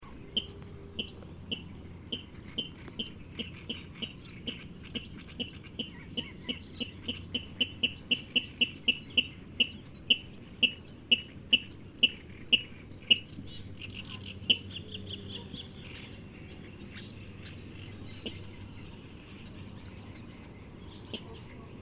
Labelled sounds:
Water Rail (Rallus aquaticus)
- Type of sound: song
- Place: Embassament d'Utxesa-Secà, Segrià, Catalunya, Spain
- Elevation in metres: 150
- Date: 2012-04-21 18:21